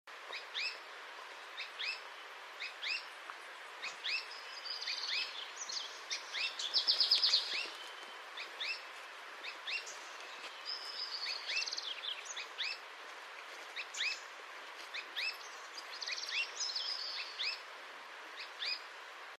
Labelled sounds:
Azara's Spinetail (Synallaxis azarae)
- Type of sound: call
- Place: Quebrada Honda, Chotas, Cajamarca, Peru
- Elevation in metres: 2700
- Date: 2008-08-14 09:00